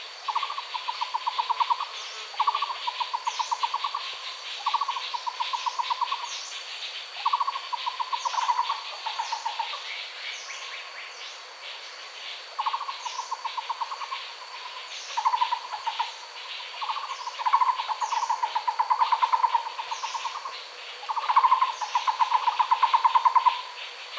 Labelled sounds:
Chinese Barbet (Psilopogon faber)
- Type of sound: call, song
- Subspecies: faber
- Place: Jianfengling, Hainan, China
- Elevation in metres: 1000
- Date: 2018-12-07 10:30
- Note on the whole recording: several birds calling constantly